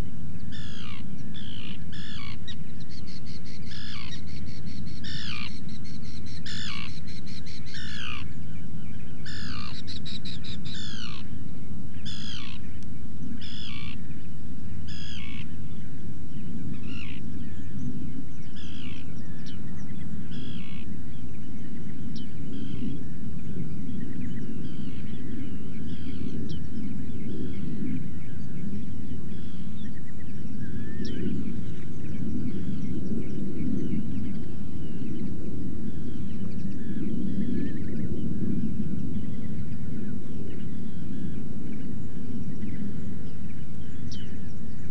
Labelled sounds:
Common Tern (Sterna hirundo)
- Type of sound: flight call